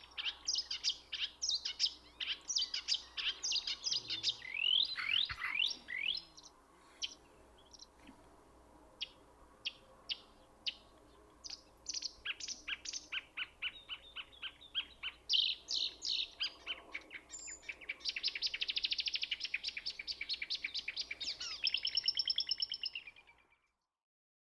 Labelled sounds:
Marsh Warbler (Acrocephalus palustris)
- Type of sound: song